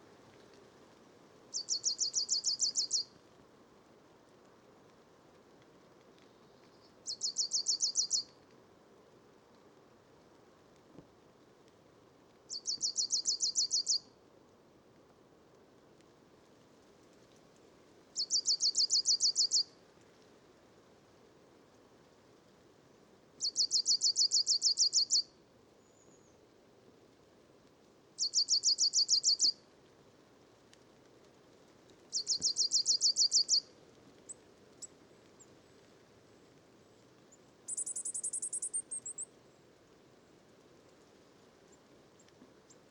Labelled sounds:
Coal Tit (Periparus ater)
- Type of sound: song